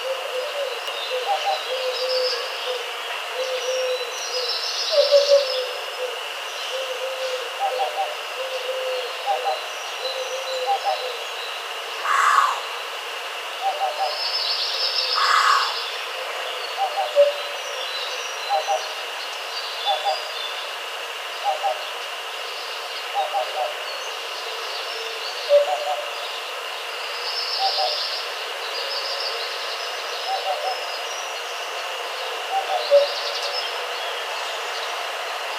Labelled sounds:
Eurasian Hoopoe (Upupa epops)